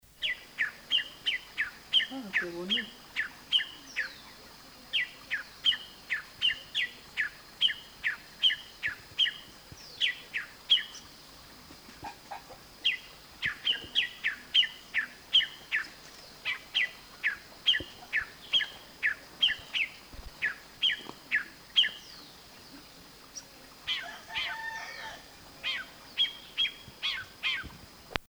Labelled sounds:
Yellow-tailed Oriole (Icterus mesomelas)
- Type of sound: song
- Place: Reserva Tundo, Sozoranga, Loja, Ecuador
- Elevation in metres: 1700
- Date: 1998-04-24